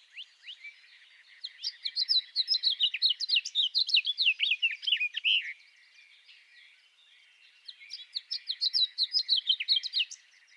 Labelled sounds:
House Finch (Haemorhous mexicanus)